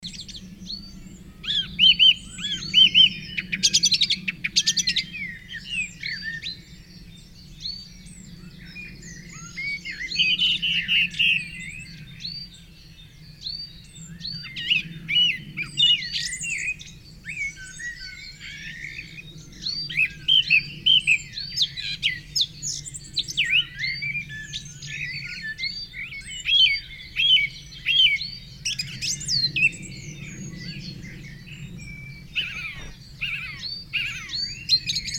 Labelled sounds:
Song Thrush (Turdus philomelos)
- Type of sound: song
- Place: Ryedale District (near Helperthorpe), North Yorkshire, England, United Kingdom
- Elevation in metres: 80
- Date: 2013-05-04 05:35
- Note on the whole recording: Song thrush soundscape ... binaural recording using dummy head